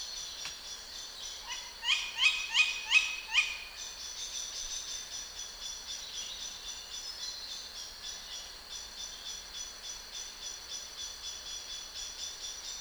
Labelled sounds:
Tawny Owl (Strix aluco)
- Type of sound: call
- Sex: female
- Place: Galez, Hautes-Pyrénées, Occitanie, France
- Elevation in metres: 460
- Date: 2020-05-05 21:25